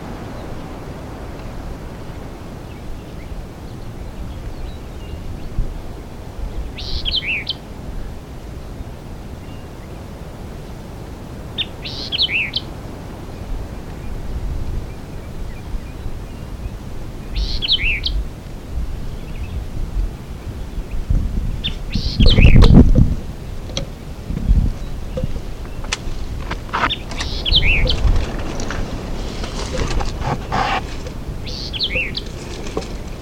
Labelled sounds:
White-eyed Vireo (Vireo griseus)
- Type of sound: song